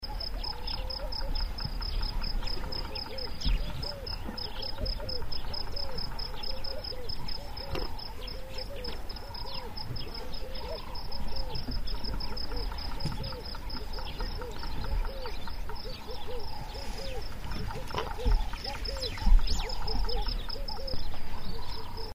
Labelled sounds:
Bearded Woodpecker (Chloropicus namaquus)
- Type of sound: call
- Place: Mashatu Game Reserve, Botswana
- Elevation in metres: 588
- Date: 2009-02-16 08:30
- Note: Contact tapping on dead branch